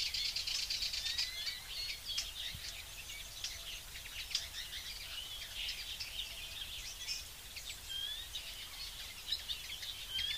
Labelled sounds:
Common Linnet (Linaria cannabina)